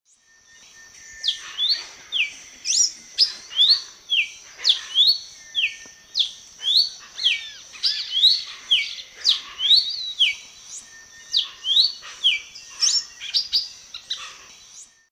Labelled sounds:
Red-capped Cardinal (Paroaria gularis)
- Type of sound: call, song
- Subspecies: gularis
- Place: Sucumbíos: 'La Selva Jungle Lodge', n bank Río Napo, Ecuador
- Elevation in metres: 220